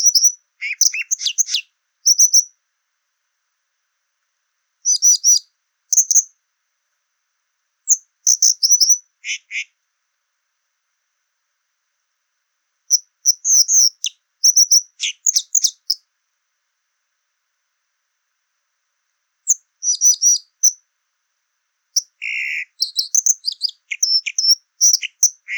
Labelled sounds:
White-throated Dipper (Cinclus cinclus)
- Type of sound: song